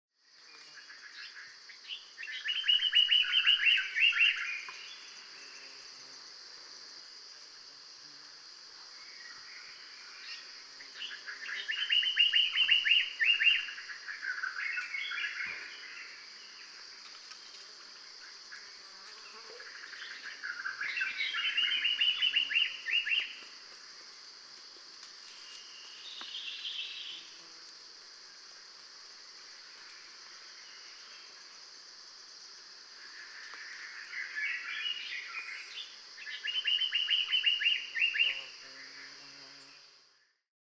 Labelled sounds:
African Paradise Flycatcher (Terpsiphone viridis)
- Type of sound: song
- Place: Nyachisala Forest, Kakoma, Mwinilunga, Northwestern Province, Zambia
- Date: 2019-09-17 17:30